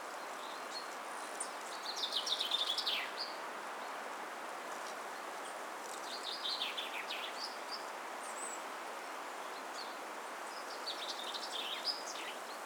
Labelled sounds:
Common Chaffinch (Fringilla coelebs)
- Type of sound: song